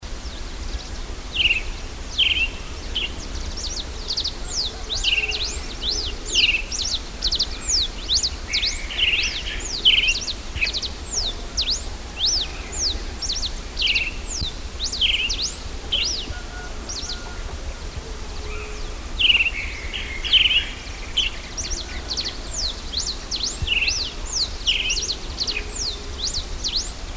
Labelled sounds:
Creamy-bellied Thrush (Turdus amaurochalinus)
- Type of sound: song
- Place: Tucumán: Quilmes road, Argentina
- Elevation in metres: 1777
- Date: 2019-11-05 06:06